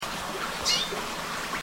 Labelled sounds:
Kauai Amakihi (Chlorodrepanis stejnegeri)
- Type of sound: call
- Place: Alaka'i Swamp trail, Kaua'i, Hawaii, United States
- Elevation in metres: 1200
- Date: 2010-06-10 10:00
- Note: sorry its a poor recording - only one brief note!